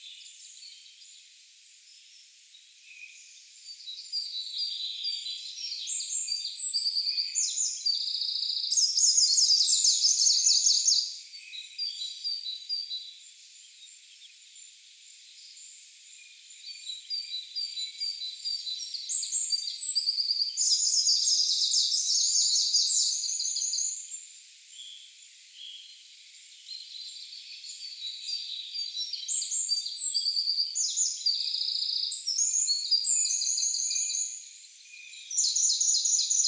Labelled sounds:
Greenish Warbler (Phylloscopus trochiloides)
- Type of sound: song